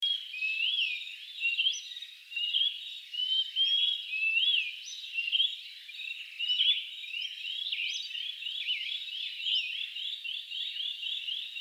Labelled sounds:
Greater Pewee (Contopus pertinax)
- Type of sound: dawn song
- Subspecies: pertinax
- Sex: male
- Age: adult
- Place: Twilight Campground, Pinaleno Mountains, Graham County, Arizona, United States
- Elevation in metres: 2300
- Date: 2020-06-12 04:40
- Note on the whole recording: not seen; from high in tops of tall conifers, about 30 m up; second of three individuals recorded